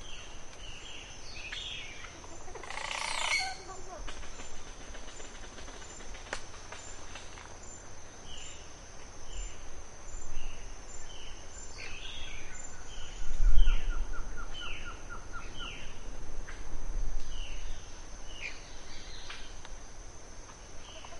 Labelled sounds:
Crested Oropendola (Psarocolius decumanus)
- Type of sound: song